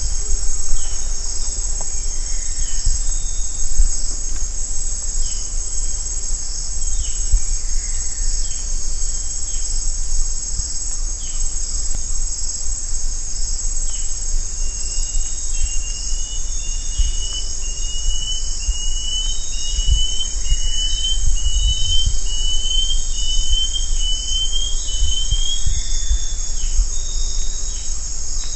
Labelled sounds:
Banded Antbird (Dichrozona cincta)
- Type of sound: Song